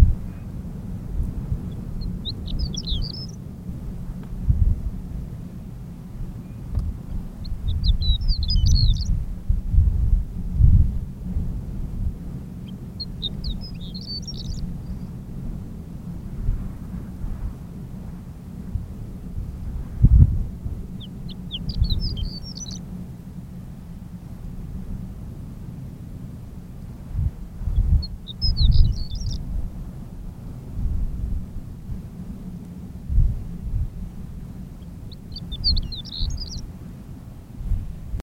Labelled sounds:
Horned Lark (Eremophila alpestris)
- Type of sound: song